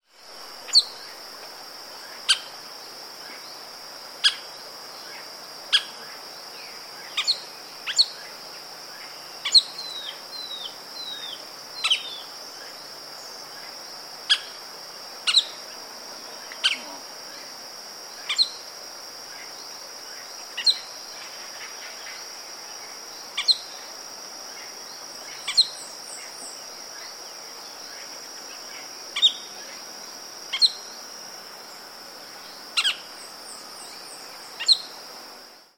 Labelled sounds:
Streaked Flycatcher (Myiodynastes maculatus)
- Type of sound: call
- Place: Memorias del Bosque, Alejandría, Antioquia, Colombia
- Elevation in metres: 1700
- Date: 2020-04-27 08:37